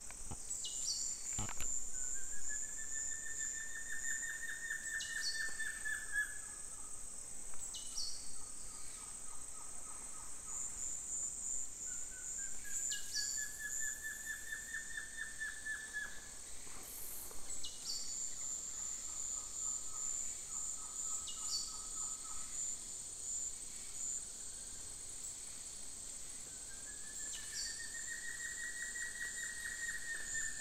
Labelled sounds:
Buff-throated Woodcreeper (Xiphorhynchus guttatus)
- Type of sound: call, song
- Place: Ocaya, Orellana, Ecuador
- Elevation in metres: 220
- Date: 2014-07-27 11:30